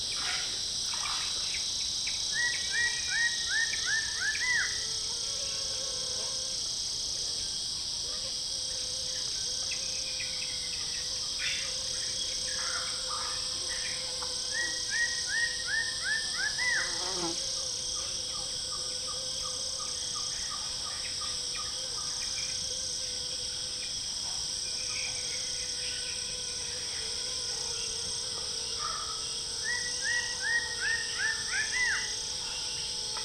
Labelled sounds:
Mouse-colored Antshrike (Thamnophilus murinus)
- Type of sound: song
- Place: Porto Grande, Porto Grande, Amapá, Brazil
- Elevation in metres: 90
- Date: 2016-03-14 08:30